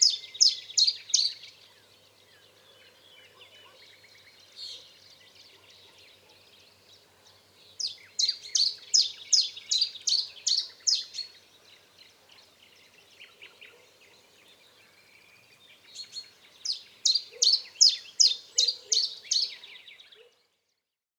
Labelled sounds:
Common Chiffchaff (Phylloscopus collybita)
- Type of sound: song